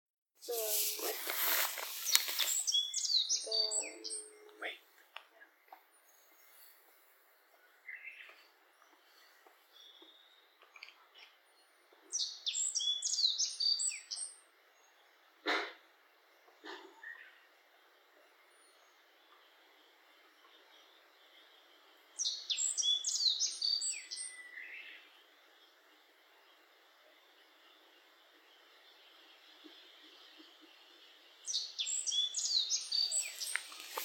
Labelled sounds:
Black-faced Bunting (Emberiza spodocephala)
- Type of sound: song
- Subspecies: personata
- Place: Honshu (near Katashina), Tone-gun, Gunma, Japan
- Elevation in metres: 1400
- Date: 2019-07-06 13:00
- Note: Recorded with a smartphone